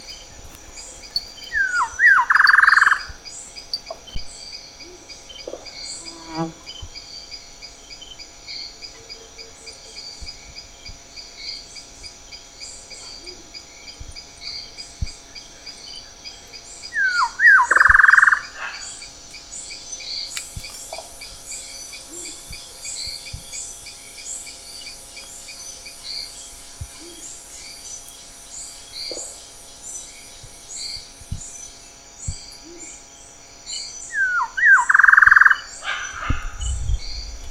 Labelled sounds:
Coraya Wren (Pheugopedius coraya)
- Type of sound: call
- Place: Novo Repartimento, Pará, Brazil
- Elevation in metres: 130
- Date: 2018-01-22 08:30